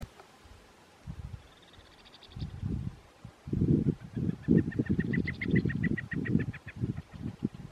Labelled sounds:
Jameson's Snipe (Gallinago jamesoni)
- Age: adult
- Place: Antenas de Papallacta, Quijos, Napo, Ecuador
- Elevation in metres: 4400
- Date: 2017-05-13 14:10